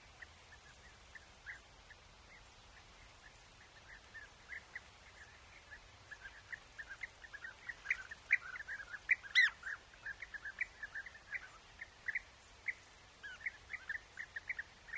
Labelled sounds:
European Bee-eater (Merops apiaster)